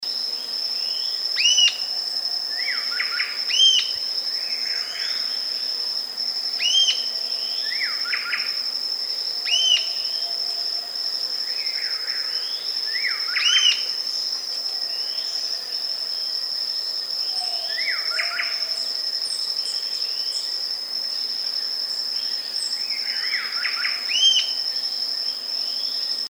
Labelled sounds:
Rufous-tailed Jacamar (Galbula ruficauda)
- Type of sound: call
- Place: Lençois, Bahia. Road to Remanso, Brazil
- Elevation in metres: 480
- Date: 1998-03-02 05:59